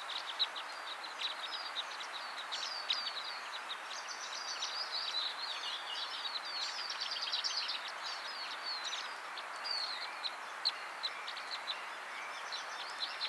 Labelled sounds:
Red Crossbill (Loxia curvirostra)
- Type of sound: flight call